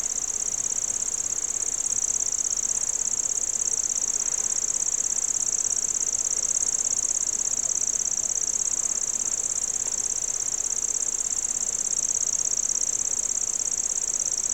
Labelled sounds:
Lanceolated Warbler (Locustella lanceolata)
- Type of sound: song